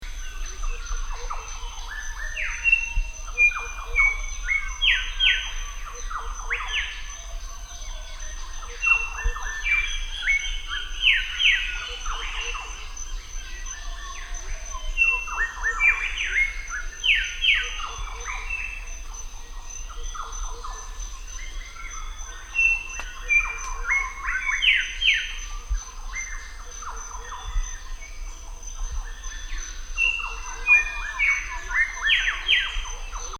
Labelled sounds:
Grey Whistler (Pachycephala simplex)
- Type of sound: song
- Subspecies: peninsulae
- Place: Iron Range National Park, QLD, Australia
- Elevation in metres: 100